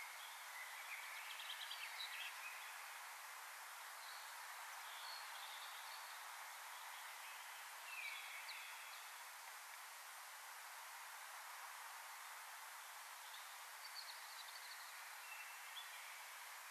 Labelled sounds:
Grey-headed Woodpecker (Picus canus)